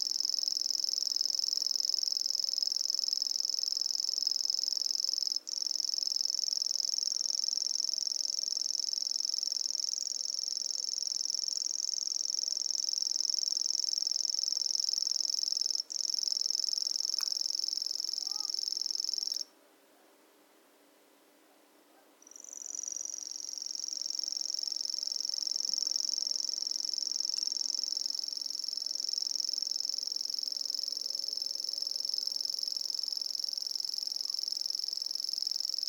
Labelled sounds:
Common Grasshopper Warbler (Locustella naevia)
- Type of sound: song